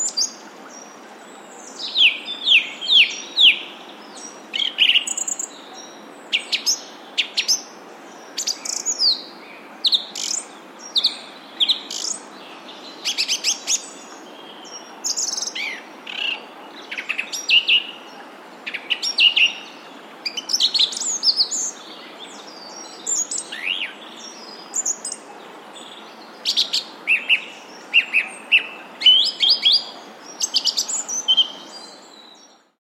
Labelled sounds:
Song Thrush (Turdus philomelos)
- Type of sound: song